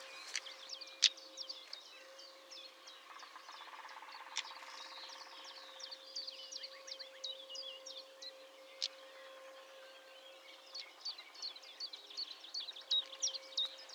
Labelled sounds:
European Stonechat (Saxicola rubicola)
- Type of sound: flight call, "trett"
- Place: Davron, Yvelines, Île-de-France, France
- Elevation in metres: 110
- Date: 2020-04-25 07:00